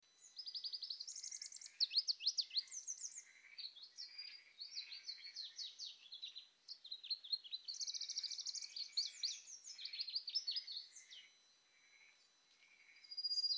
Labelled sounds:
Pallas's Leaf Warbler (Phylloscopus proregulus)
- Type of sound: song
- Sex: male
- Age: adult
- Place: Farm, Fengxian, Shang Hai Shi, China
- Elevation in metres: 0
- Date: 2023-04-08 09:18